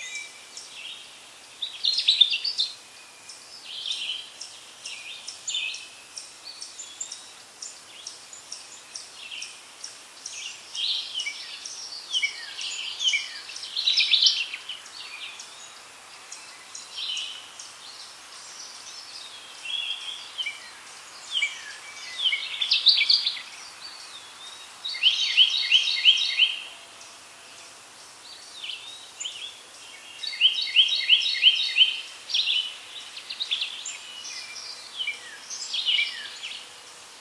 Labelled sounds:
Connecticut Warbler (Oporornis agilis)
- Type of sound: song